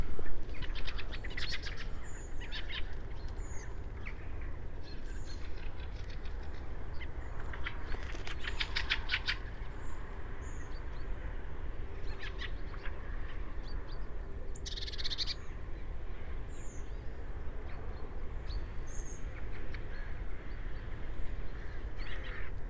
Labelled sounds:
Fieldfare (Turdus pilaris)
- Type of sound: call
- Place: Ryedale District (near West Lutton), North Yorkshire, England, United Kingdom
- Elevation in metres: 100
- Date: 2016-12-09 08:34